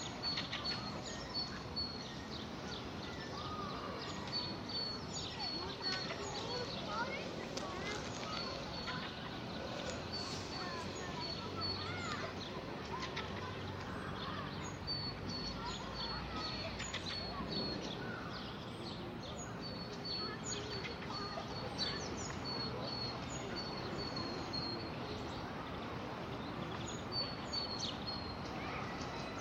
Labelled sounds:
Great Tit (Parus major)
- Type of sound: song